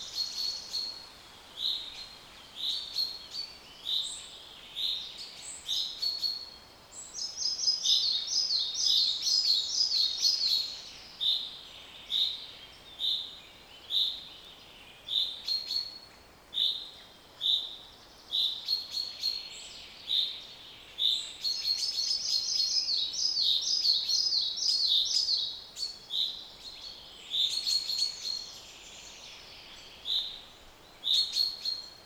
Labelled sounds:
Red-breasted Flycatcher (Ficedula parva)
- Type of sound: song